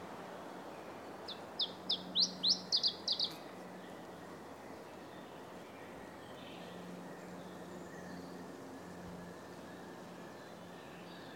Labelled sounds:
Iberian Chiffchaff (Phylloscopus ibericus)
- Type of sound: song
- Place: Borough of Harrogate, North Yorkshire, England, United Kingdom
- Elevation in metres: 280
- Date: 2018-05-26 12:30
- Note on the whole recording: The bird was singing reasonably high in the canopy of deciduous trees on the edge of a conifer plantation. This recording has not been altered just cut from a longer recording